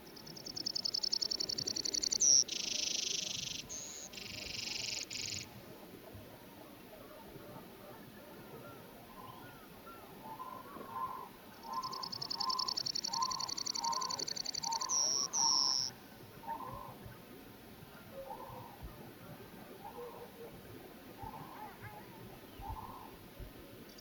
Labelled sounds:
Pechora Pipit (Anthus gustavi)
- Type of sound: song